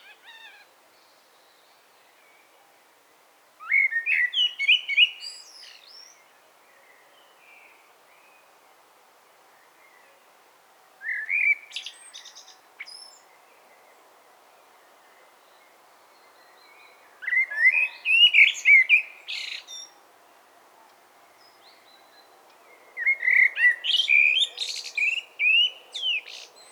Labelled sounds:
Common Blackbird (Turdus merula)
- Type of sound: song